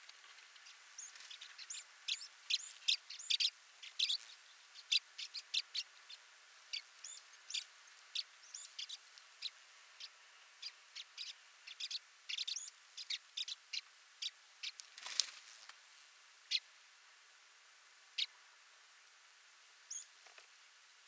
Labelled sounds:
European Rock Pipit (Anthus petrosus)